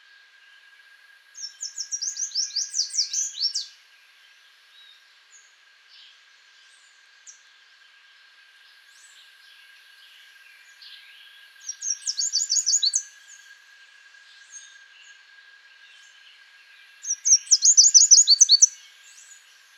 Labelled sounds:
Chestnut-capped Warbler (Basileuterus delattrii)
- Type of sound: song